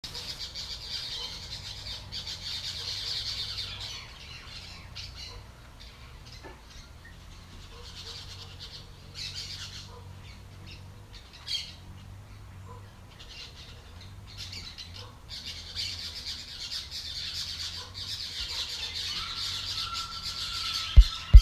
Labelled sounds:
Orange-chinned Parakeet (Brotogeris jugularis)
- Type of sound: call, flight call
- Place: University of Georgia, Costa Rica
- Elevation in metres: 1100
- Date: 2017-09-06 09:30